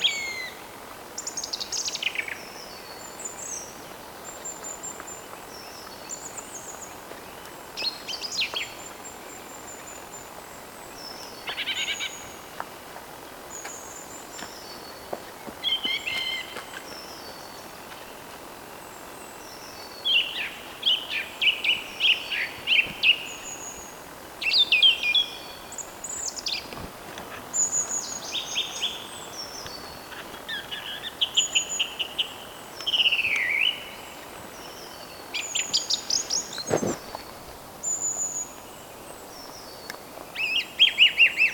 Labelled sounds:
Song Thrush (Turdus philomelos)
- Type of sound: song